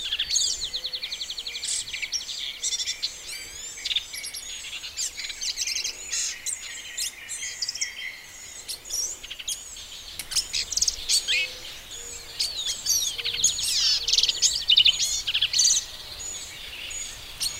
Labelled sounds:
Black-capped Vireo (Vireo atricapilla)
- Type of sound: song